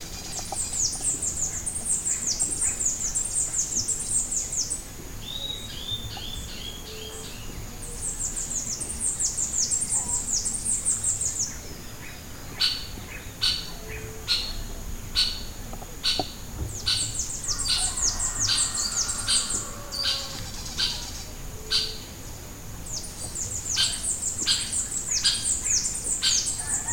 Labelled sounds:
Bananaquit (Coereba flaveola)
- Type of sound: song
- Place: Hotel Tinamú Birding Nature Reserve, Colombia
- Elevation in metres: 1000
- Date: 2016-03-01 15:30
- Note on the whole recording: amplified recording-secondary growth-canopy-cloudy day